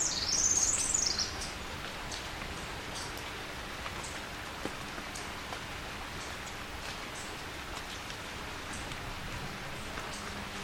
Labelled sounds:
Three-striped Warbler (Basileuterus tristriatus)